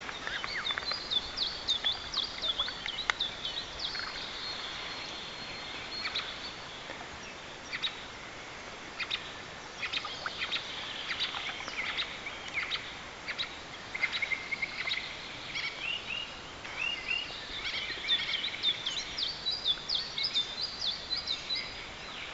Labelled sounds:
Common Chiffchaff (Phylloscopus collybita)
- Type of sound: song
- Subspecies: fulvescens
- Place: Bolshaja Kokshaga, Russian Federation
- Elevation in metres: 100
- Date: 2012-05-05
- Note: Phylloscopus tristis fulvescens (Severtzov, 1873)